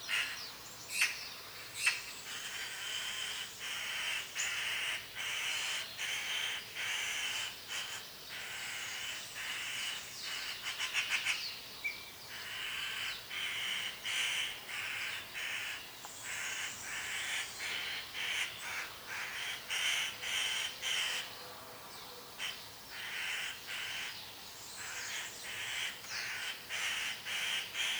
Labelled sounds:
Eurasian Magpie (Pica pica)
- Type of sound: call